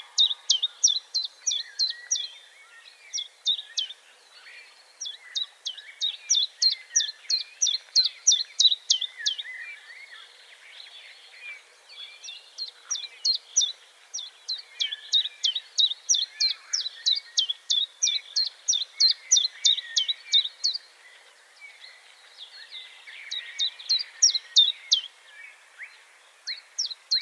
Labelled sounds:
Common Chiffchaff (Phylloscopus collybita)
- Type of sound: song